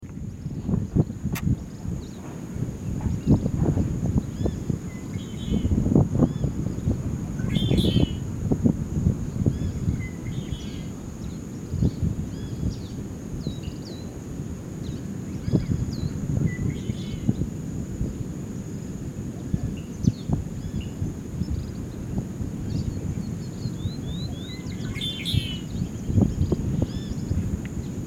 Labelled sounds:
Red-winged Blackbird (Agelaius phoeniceus)
- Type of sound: viento marino
- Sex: male
- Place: La Paz, El Salvador
- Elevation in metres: 10
- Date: 2014-06-17 10:30
- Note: En medio de un manglar, diversas aves se escuchaban cantar